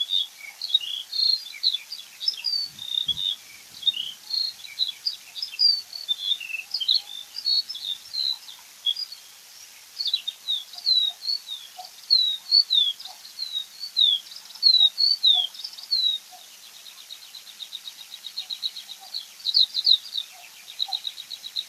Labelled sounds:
Eurasian Skylark (Alauda arvensis)
- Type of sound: song